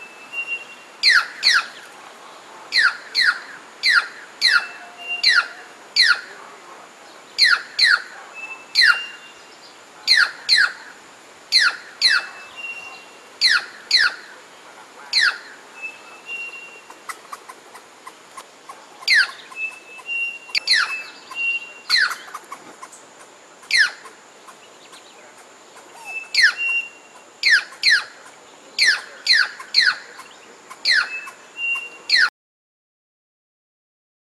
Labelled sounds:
Black-chested Jay (Cyanocorax affinis)
- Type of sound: aberrant